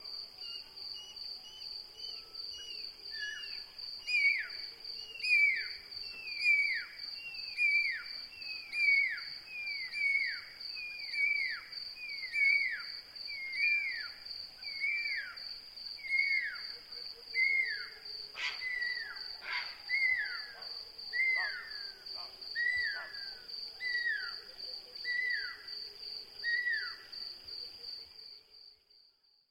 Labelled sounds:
Pearl-spotted Owlet (Glaucidium perlatum)
- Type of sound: song
- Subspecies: perlatum
- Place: Île du Lamantin, Parc du W, Niger
- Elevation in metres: 180
- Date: 2018-12-13 06:30